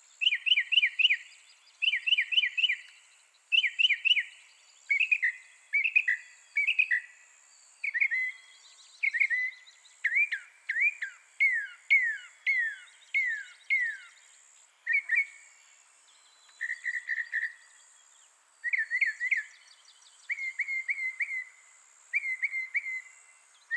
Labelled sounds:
Northern Mockingbird (Mimus polyglottos)
- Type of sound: song